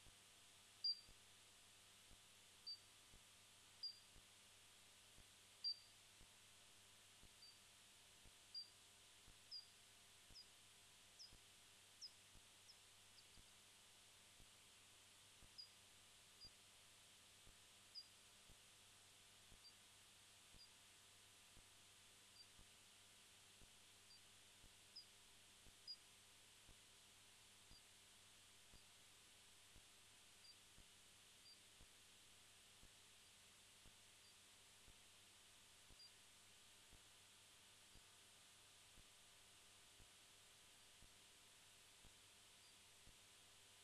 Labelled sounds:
Common Pipistrelle (Pipistrellus pipistrellus)
- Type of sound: echolocation
- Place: Finspång Municipality, Östergötlands län, Sweden
- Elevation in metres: 40
- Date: 2023-05-12
- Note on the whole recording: Not verified identification